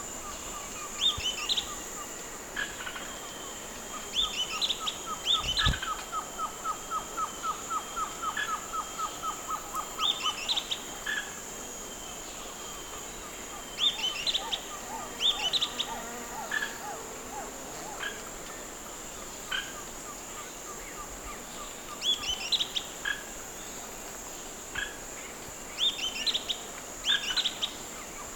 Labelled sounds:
Sooty-headed Tyrannulet (Phyllomyias griseiceps)
- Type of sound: song
- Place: Alto Biavo (near Cusco), Bellavista, San Martín, Peru
- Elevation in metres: 340
- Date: 2011-11-27 09:00